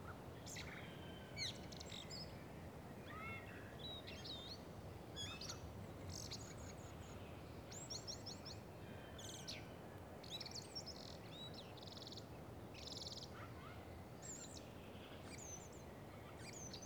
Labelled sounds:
Common Blackbird (Turdus merula)
- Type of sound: song